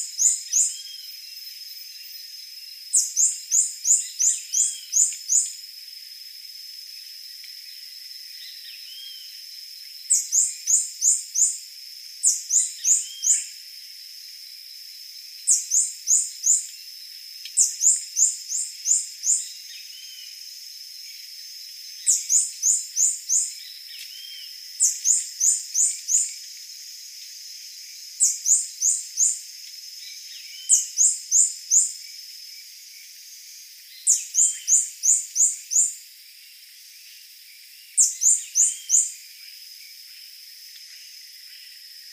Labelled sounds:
White-chinned Sapphire (Chlorestes cyanus)
- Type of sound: song